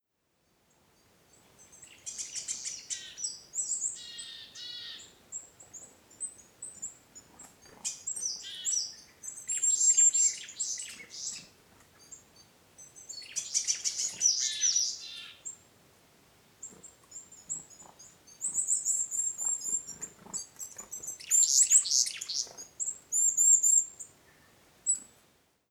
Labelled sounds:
Willow Tit (Poecile montanus)
- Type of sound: call
- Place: Stor-Bränntjärnmyran, Vindeln Municipality, Västerbottens län, Sweden
- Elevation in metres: 220
- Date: 2021-09-18 15:00